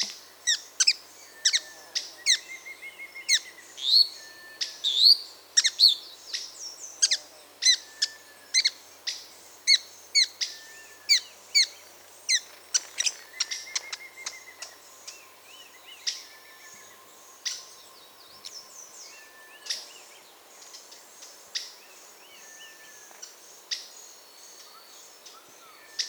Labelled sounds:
Oustalet's Tyrannulet (Phylloscartes oustaleti)